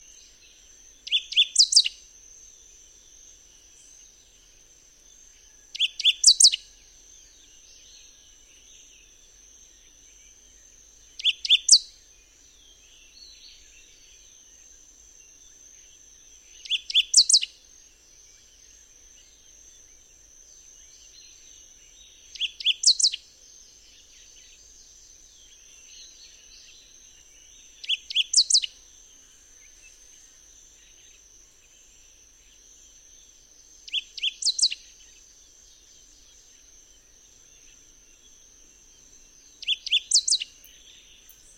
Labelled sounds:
Rusty Sparrow (Aimophila rufescens)
- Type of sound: song
- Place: Mecayapan, Mecayapan, Veracruz, Mexico
- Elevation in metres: 320
- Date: 2017-06-27 08:30